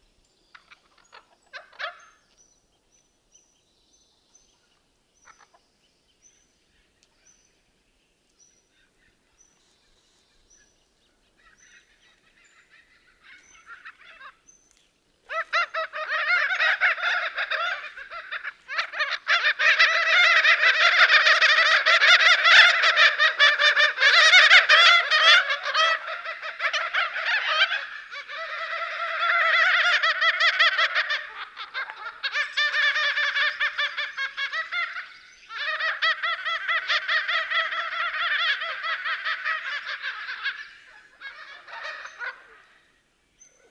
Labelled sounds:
Maroon-fronted Parrot (Rhynchopsitta terrisi)
- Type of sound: call